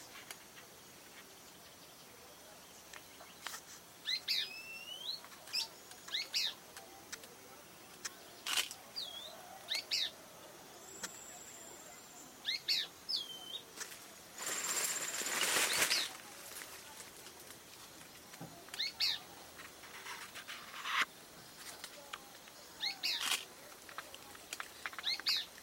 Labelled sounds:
Pale-breasted Spinetail (Synallaxis albescens)
- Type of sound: song